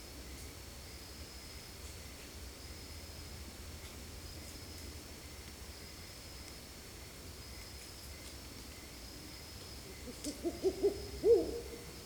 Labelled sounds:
Black-banded Owl (Strix huhula)